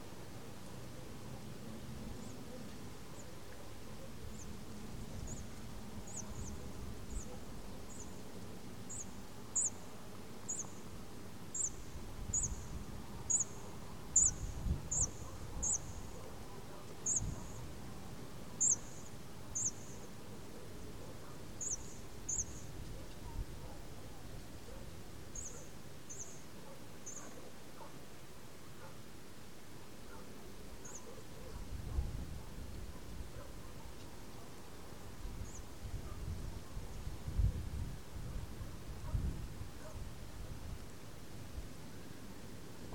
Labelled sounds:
Hawfinch (Coccothraustes coccothraustes)
- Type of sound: nocturnal flight call
- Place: Solsonès (near Solsona), Lleida, Catalunya, Spain
- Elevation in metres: 700
- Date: 2022-10-22 05:30
- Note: Recorded using Song meter mini set up for NOCMIG night recording. Suburban habitat with groves and some fields